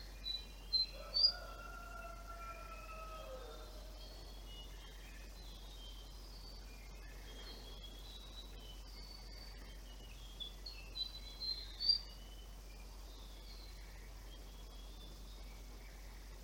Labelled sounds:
White-throated Fantail (Rhipidura albicollis)